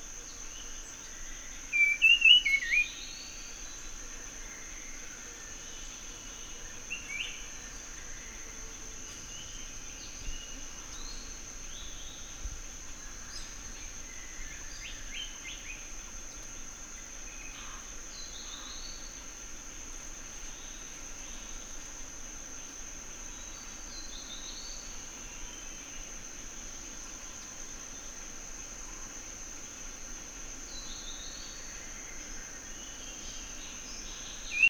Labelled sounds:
Rufous-throated Fulvetta (Schoeniparus rufogularis)
- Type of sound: song